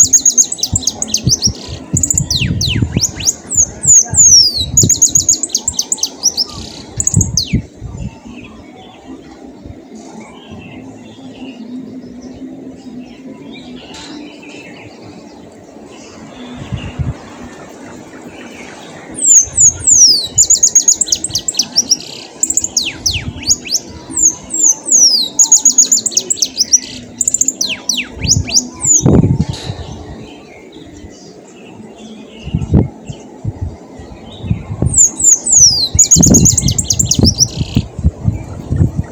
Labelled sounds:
Shiny Cowbird (Molothrus bonariensis)